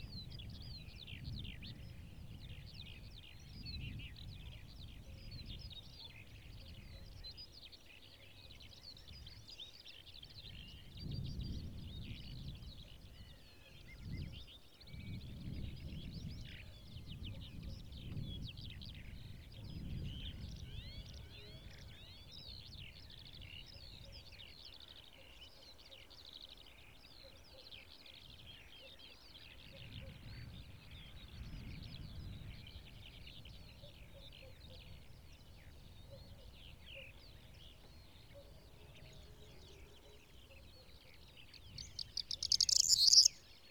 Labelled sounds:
Corn Bunting (Emberiza calandra)
- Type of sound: song